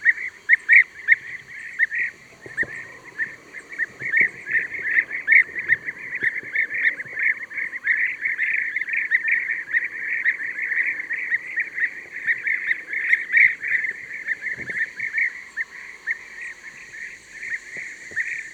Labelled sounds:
European Bee-eater (Merops apiaster)
- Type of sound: flight call